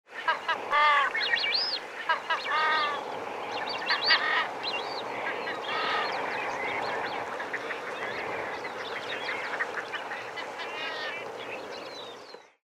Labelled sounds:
Upland Goose (Chloephaga picta)
- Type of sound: call
- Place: Northern Tierra del Fuego, XII Región, Chile
- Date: 2018-12-12 08:00